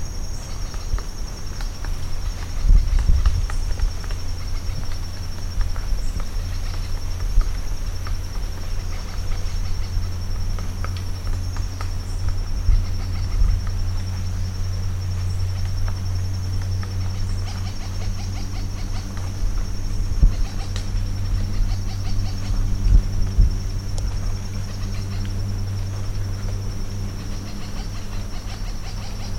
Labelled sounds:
Guayaquil Woodpecker (Campephilus gayaquilensis)
- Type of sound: alarm call